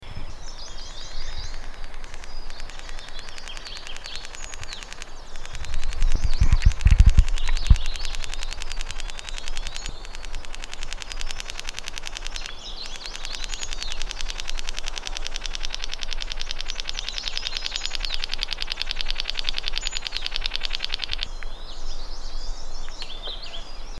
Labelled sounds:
Brown Bush Warbler (Locustella luteoventris)
- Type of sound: song
- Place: Labahe Nature Reserve, Sichuan, China
- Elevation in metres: 2500
- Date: 2012-06-06 08:15